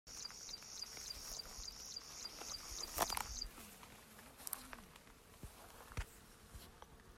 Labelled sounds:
Delicate Prinia (Prinia lepida)
- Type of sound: song
- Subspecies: lepida
- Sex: male
- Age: adult
- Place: Khamat, Khuzestan Province, Iran
- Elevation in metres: 80
- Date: 2019-02-21 10:00